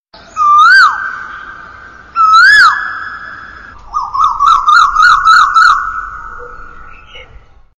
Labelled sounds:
Asian Koel (Eudynamys scolopaceus)
- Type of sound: call
- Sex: male
- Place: Jand Tehsil (near Gidran), Attock District, Punjab, Pakistan
- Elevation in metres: 15
- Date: 2017-04-25 17:00